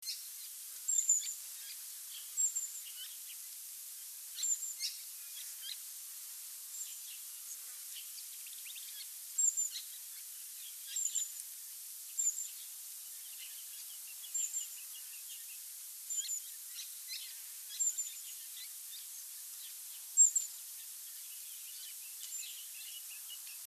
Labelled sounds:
Mallee Emu-wren (Stipiturus mallee)
- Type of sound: call
- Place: Hattah-Kulkyne NP, Australia
- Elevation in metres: 50
- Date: 2009-11-01
- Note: Heavily filtered to make this high-pitched call audible over mixed flock of Woodswallows